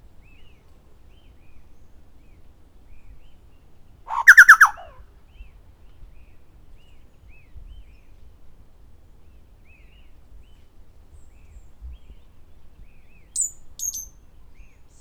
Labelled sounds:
Chucao Tapaculo (Scelorchilus rubecula)
- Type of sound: call, song
- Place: Puerto Montt, Llanquihue, Los Lagos, Chile
- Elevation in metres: 80
- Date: 2024-03-23 08:30
- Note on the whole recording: En la mañana con lluvia parcial